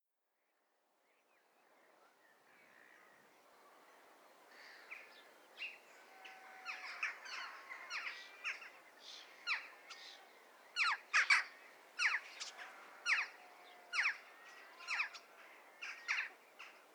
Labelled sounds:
Western Jackdaw (Coloeus monedula)
- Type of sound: call
- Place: Oosterend NH, Oosterweg-Zwinweg (near Oosterend), Texel, Noord-Holland, Netherlands
- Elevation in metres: 0
- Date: 2017-05-13 07:00